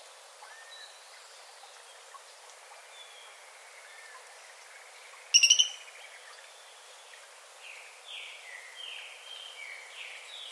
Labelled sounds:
Drab-breasted Bamboo Tyrant (Hemitriccus diops)
- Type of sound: call